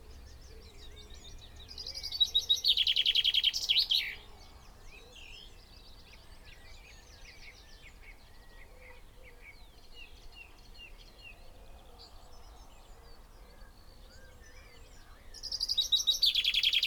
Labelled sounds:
Common Chaffinch (Fringilla coelebs)
- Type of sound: song
- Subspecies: coelebs
- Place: Ryedale District, (near Helperthorpe), North Yorkshire, England, United Kingdom
- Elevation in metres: 80
- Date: 2019-06-03 04:53